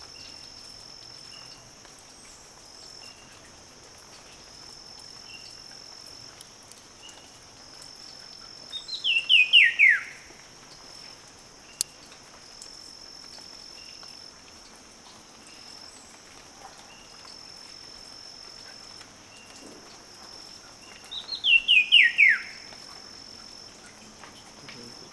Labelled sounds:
Sumichrast's Wren (Hylorchilus sumichrasti)
- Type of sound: song